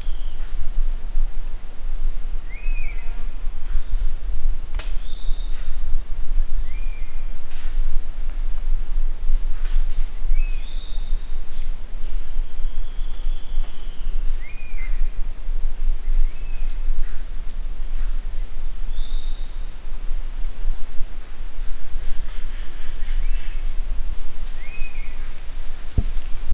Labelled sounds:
Black Hawk-Eagle (Spizaetus tyrannus)
- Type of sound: song